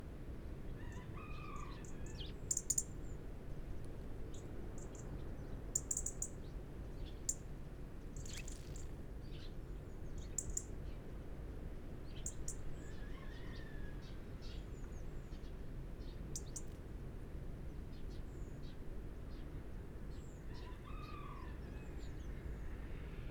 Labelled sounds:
European Robin (Erithacus rubecula)
- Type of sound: call
- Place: Ryedale District (near West Heslerton), North Yorkshire, England, United Kingdom
- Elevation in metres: 170
- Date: 2017-01-25 07:55
- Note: Robin call ... not filtered ... parabolic